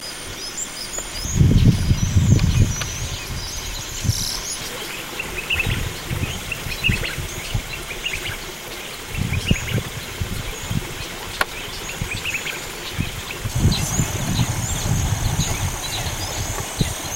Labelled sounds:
Dark-capped Bulbul (Pycnonotus tricolor)
- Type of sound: song
- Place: Sanya Juu, Moshi, Tanzania
- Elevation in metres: 1200
- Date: 2000-04-01 12:00
- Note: Kifufu, Sanja Juu, Moshi Video8